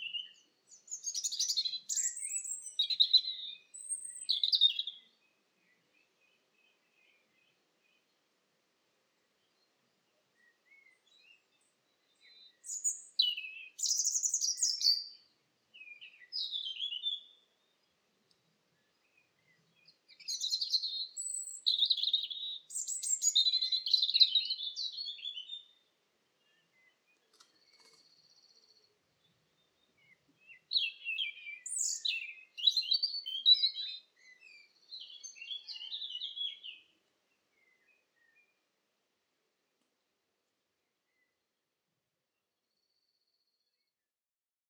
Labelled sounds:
European Robin (Erithacus rubecula)
- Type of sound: song